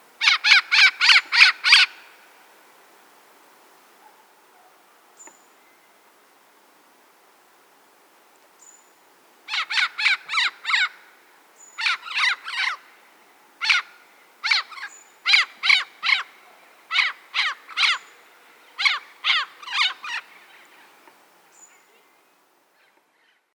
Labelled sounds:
Vinaceous-breasted Amazon (Amazona vinacea)
- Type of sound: call